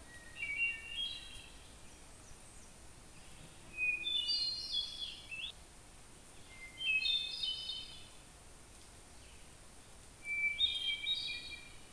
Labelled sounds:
Hermit Thrush (Catharus guttatus)
- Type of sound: song